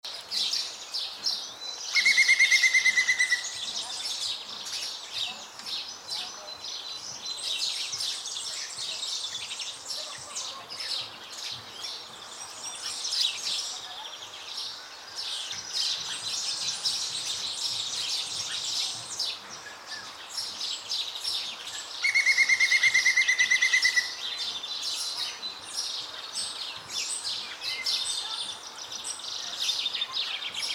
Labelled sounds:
Iberian Green Woodpecker (Picus sharpei)
- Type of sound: song
- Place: Parque del agua, Zaragoza, Aragón, Spain
- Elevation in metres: 200
- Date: 2019-03-31 10:00